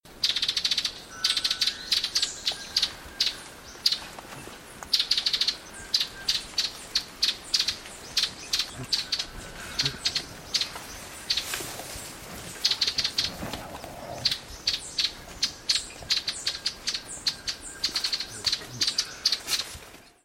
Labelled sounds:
Coraya Wren (Pheugopedius coraya)
- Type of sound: call
- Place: La Escalera, Bolívar, Venezuela
- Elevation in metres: 1400
- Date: 2015-02-01 00:00
- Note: TEPUIS